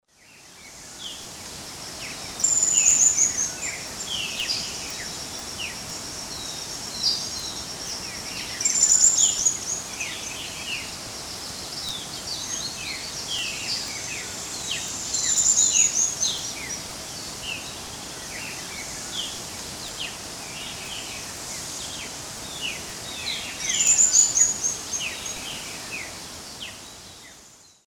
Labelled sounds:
Ecuadorian Piculet (Picumnus sclateri)
- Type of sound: song
- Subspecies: parvistriatus
- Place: Guayas: Cerro Blanco, Ecuador
- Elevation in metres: 300
- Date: 2000-02-18 09:10